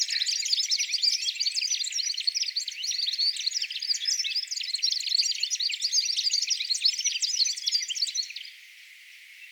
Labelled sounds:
Yellow-crowned Canary (Serinus flavivertex)
- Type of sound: song
- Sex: male
- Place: North Kinangop (near Ndunyu Njeru), North Kinangop, Nyandarua County, Kenya
- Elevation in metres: 2600
- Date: 2022-04-11 07:00